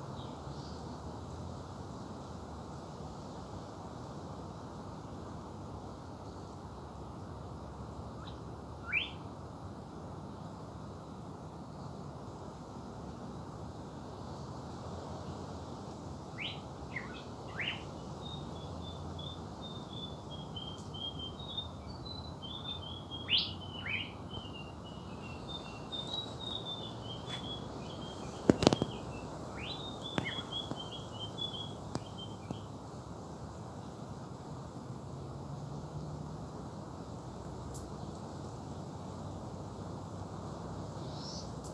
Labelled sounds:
White-breasted Whistler (Pachycephala lanioides)
- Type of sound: call